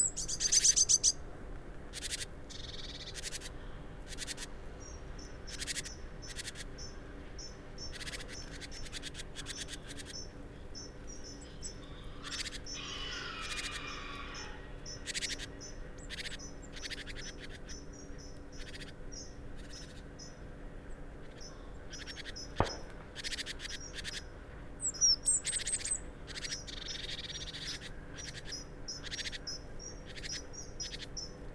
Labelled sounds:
Great Tit (Parus major)
- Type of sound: call
- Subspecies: newtoni
- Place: Ryedale District, North Yorkshire, England, United Kingdom
- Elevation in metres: 110
- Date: 2018-12-28 09:35